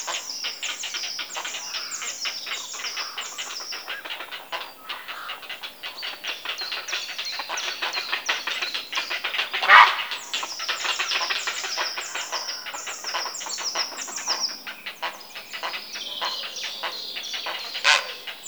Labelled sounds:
Grey Heron (Ardea cinerea)